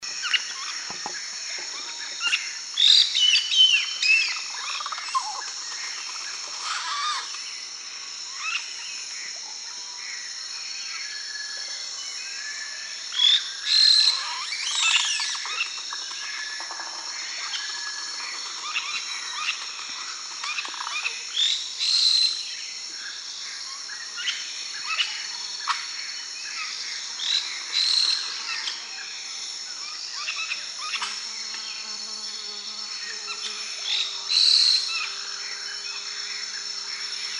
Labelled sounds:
White-bellied Parrot (Pionites leucogaster)
- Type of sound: call
- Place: Reserva Extrativista Alto Juruá. Foz do Tejo, Brazil
- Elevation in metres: 220
- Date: 1999-09-27 06:29